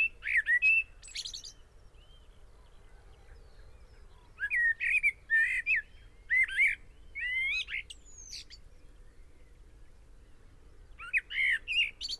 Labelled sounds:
Common Blackbird (Turdus merula)
- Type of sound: song